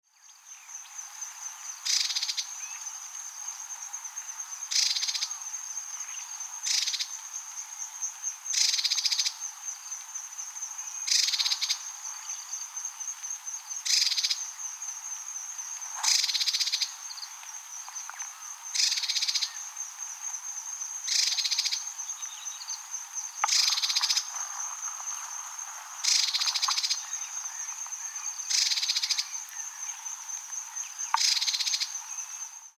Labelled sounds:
White-browed Scrub Robin (Cercotrichas leucophrys)
- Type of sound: alarm call
- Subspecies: zambesiana
- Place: Gwassi Hills (eastern foothills), Nyanza, Kenya
- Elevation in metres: 1300
- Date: 2017-03-26 07:50